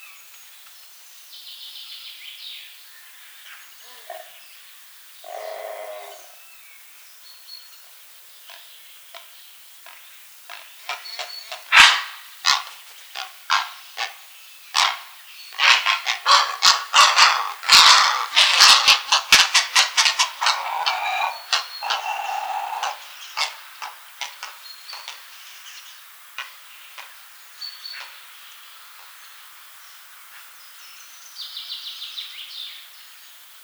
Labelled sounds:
Grey Heron (Ardea cinerea)
- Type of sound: call